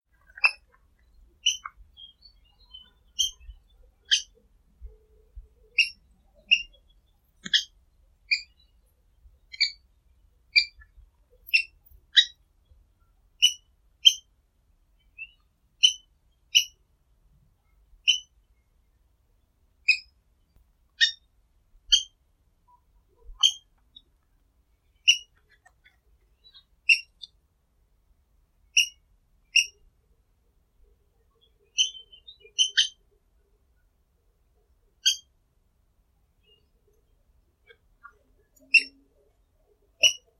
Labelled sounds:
Water Rail (Rallus aquaticus)
- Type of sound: call
- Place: Arrondissement de Mulhouse (near Saint-Louis), Haut-Rhin, Grand Est, France
- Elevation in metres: 240
- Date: 2022-07-23 12:00